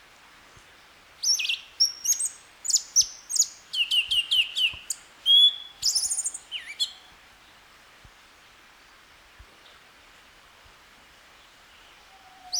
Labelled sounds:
Yellow-legged Thrush (Turdus flavipes)
- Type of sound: song
- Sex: male
- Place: Joinville, Santa Catarina, Brazil
- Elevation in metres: 50
- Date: 2017-10-06 08:00